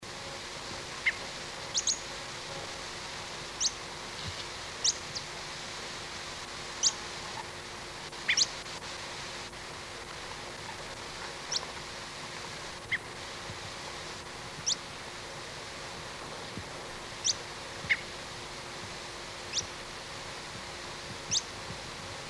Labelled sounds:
Sharp-billed Canastero (Asthenes pyrrholeuca)
- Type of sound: call
- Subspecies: pyrrholeuca
- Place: Argentina Santa Cruz: near n side of Lago Cardiel, Argentina
- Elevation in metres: 700
- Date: 1984-02-12